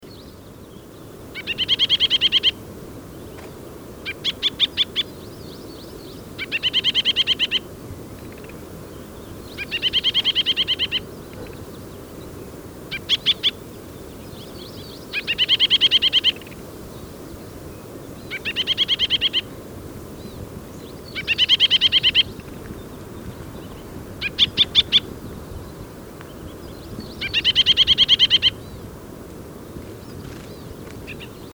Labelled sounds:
Himalayan White-browed Rosefinch (Carpodacus thura)
- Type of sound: song
- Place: Sela pass area, Arrunachal Pradesh, India
- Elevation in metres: 4000
- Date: 2019-04-25 05:00